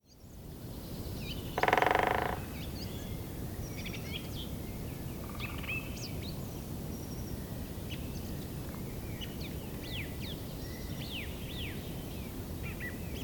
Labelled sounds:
Great Spotted Woodpecker (Dendrocopos major)
- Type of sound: drumming
- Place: Uppsala, Uppsala County, Sweden
- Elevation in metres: 40
- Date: 2022-04-11 07:15